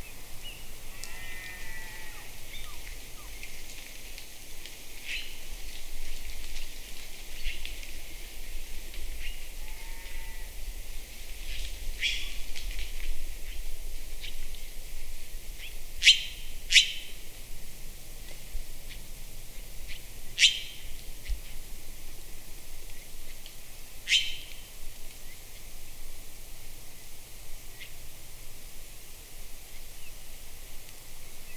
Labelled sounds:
Unicolored Jay (Aphelocoma unicolor)
- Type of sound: call, song
- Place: Mitzitón, San Cristóbal de las Casas, Chiapas, Mexico
- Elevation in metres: 2500
- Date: 2007-06-17 08:30